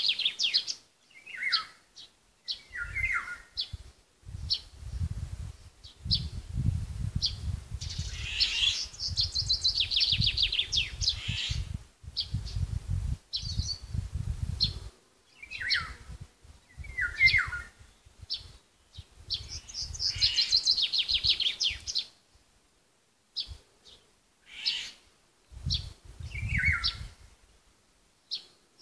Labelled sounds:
Eurasian Golden Oriole (Oriolus oriolus)